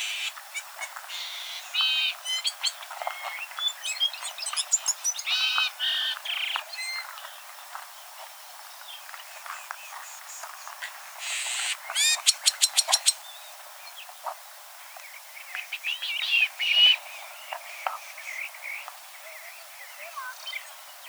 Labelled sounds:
Blue-capped Cordon-bleu (Uraeginthus cyanocephalus)
- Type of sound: song